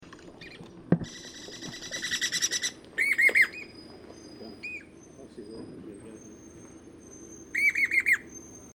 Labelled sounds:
Jacobin Cuckoo (Clamator jacobinus)
- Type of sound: call
- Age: adult
- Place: رجال المع, Ragal Almaa, Aseer Province, Saudi Arabia
- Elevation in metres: 950
- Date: 2022-08-21 15:30